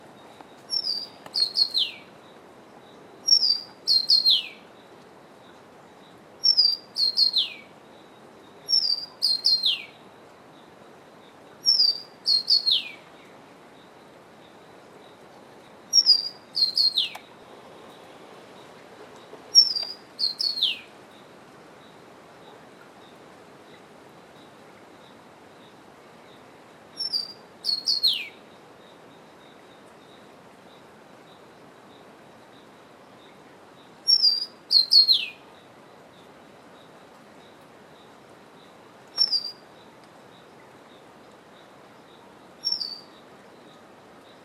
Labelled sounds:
Mountain Wagtail (Motacilla clara)
- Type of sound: song
- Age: adult
- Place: Ndlambe Local Municipality, Western District, Eastern Cape, South Africa
- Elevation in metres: 120
- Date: 2019-11-15 12:00
- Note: Bird calling from a tree overhanging a stream in late spring. This bird repeats a 3 note phrase call throughout the sound clip